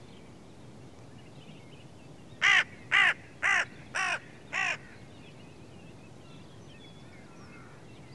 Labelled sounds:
Hooded Crow (Corvus cornix)
- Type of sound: call
- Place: Coddstown, Wexford, County Wexford, Ireland
- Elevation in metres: 0
- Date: 2022-03-27 08:00